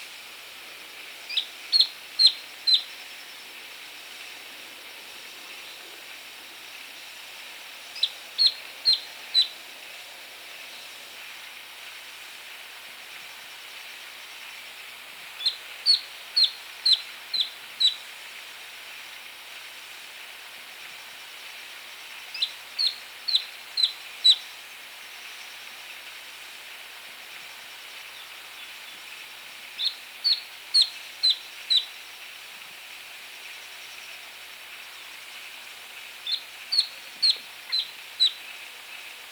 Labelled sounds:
Freckle-breasted Thornbird (Phacellodomus striaticollis)
- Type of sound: subsong
- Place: Reserva Ecológica Costanera Sur, Capital Federal, Buenos Aires, Argentina
- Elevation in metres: 10
- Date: 1995-01-02 9:10
- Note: DCB 061-6